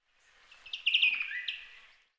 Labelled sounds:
Fuscous Honeyeater (Ptilotula fusca)
- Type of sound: call
- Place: Capertee Valley, NSW, Australia
- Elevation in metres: 400
- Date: 2013-08-31 11:00